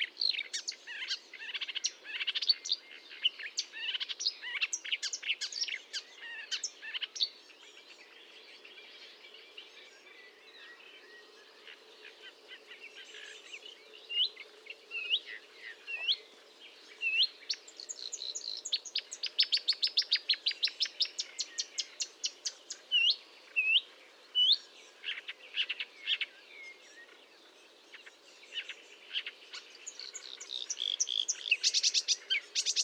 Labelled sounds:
Marsh Warbler (Acrocephalus palustris)
- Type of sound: song